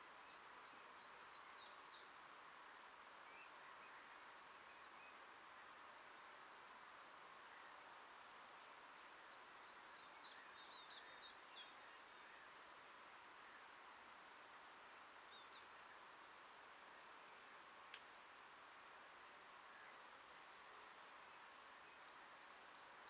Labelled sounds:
Eurasian Penduline Tit (Remiz pendulinus)
- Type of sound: song